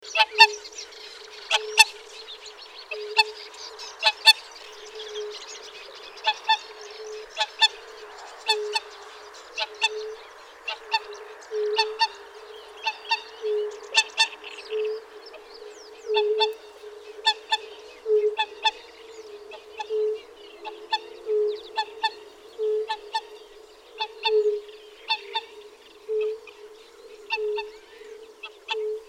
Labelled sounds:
Whooper Swan (Cygnus cygnus)
- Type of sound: flight call
- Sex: male
- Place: Gmina Knyszyn (near Knyszyn-Zamek), moniecki, podlaskie, Poland
- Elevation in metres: 110
- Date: 2015-05-20 12:00